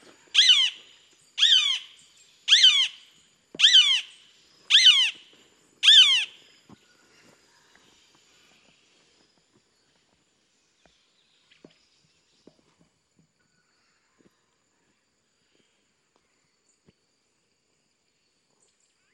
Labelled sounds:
Ridgway's Hawk (Buteo ridgwayi)
- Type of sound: call
- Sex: male
- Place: Paraiso Caño Hondo, Hato Mayor, Dominican Republic
- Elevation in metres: 20
- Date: 2016-03-15 16:30